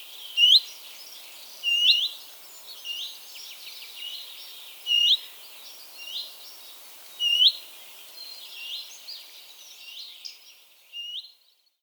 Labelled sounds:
Common Redstart (Phoenicurus phoenicurus)
- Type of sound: call